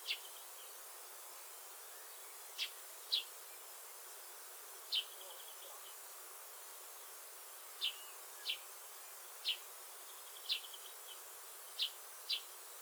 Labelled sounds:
Eurasian Tree Sparrow (Passer montanus)